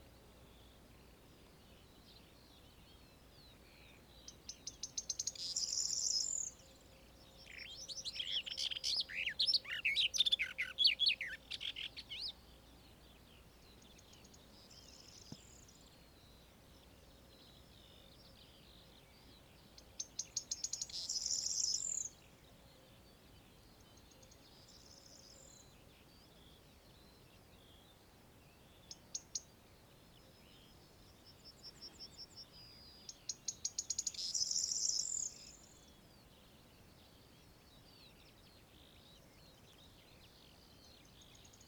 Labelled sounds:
Corn Bunting (Emberiza calandra)
- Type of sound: song
- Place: Gmina Niechlów (near Miechów), górowski, Dolnośląskie, Poland
- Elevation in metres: 90
- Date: 2021-06-12 06:52
- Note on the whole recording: Shrubs row at the at the edge of cereal filed and small meadow. Recorder Zoom H1n. No edit